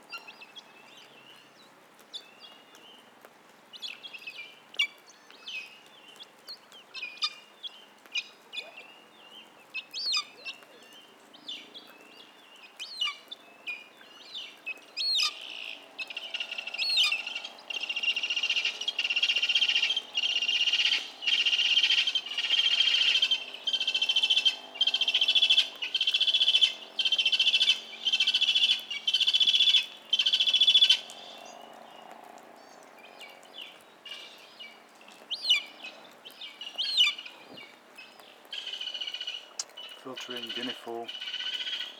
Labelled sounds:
Vulturine Guineafowl (Acryllium vulturinum)